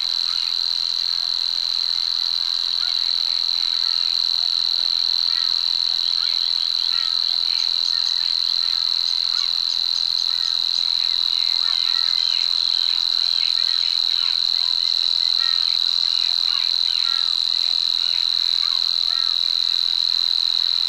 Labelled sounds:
Savi's Warbler (Locustella luscinioides)
- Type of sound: song